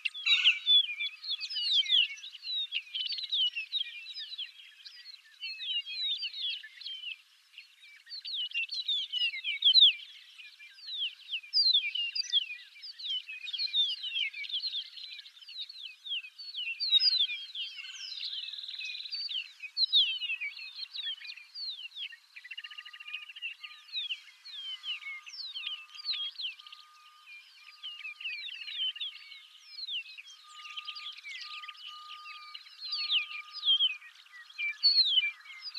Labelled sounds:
Western Meadowlark (Sturnella neglecta)